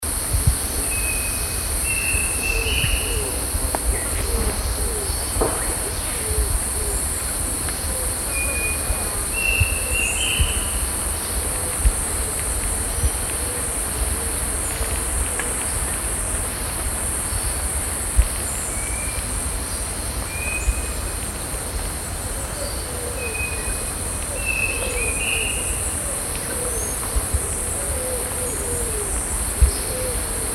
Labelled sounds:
Brush Cuckoo (Cacomantis variolosus)
- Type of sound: song
- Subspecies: addendus
- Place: Mt Austen, Guadalcanal, Solomon Islands
- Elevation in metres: 360
- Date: 2006-11-19 08:55
- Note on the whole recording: Not seen. Tape ref. B 39-47